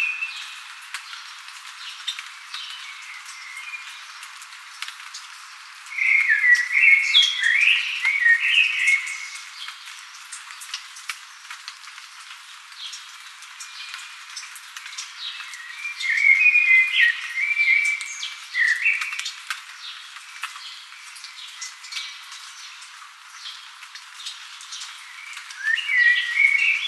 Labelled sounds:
Common Blackbird (Turdus merula)
- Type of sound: song